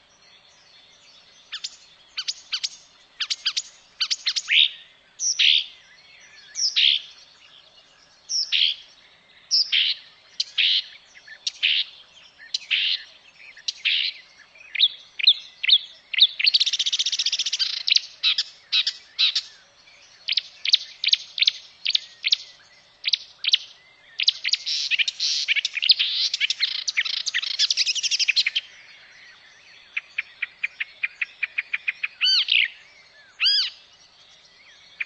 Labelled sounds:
Marsh Warbler (Acrocephalus palustris)
- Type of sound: song